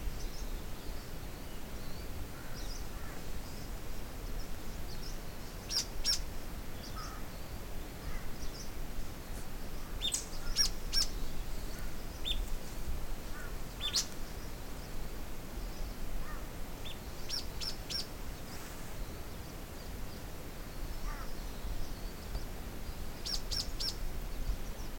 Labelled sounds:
Bar-throated Minla (Actinodura strigula)
- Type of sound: call